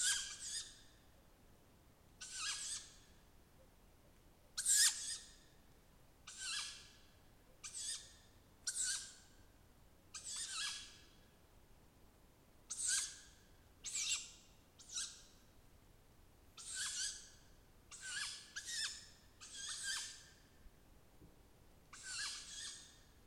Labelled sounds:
Tawny Owl (Strix aluco)
- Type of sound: begging call